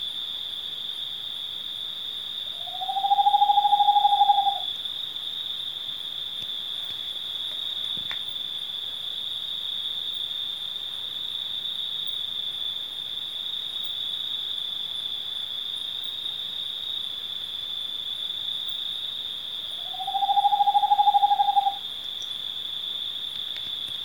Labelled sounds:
Santa Marta Screech Owl (Megascops gilesi)
- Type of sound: song
- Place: RNA El Dorado, Sierra de Santa Marta, Magdalena, Colombia
- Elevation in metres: 2000
- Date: 2019-12-03 21:56